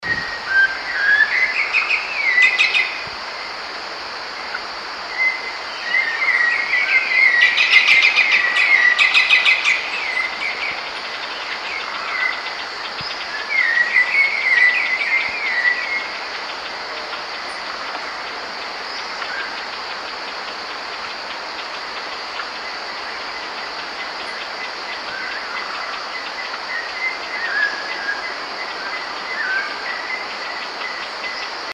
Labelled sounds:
Blue-bellied Parrot (Triclaria malachitacea)
- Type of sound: song
- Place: Rio Bonito de Cima - Nova Friburgo - RJ, Brazil
- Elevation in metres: 980
- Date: 2008-04-27 06:40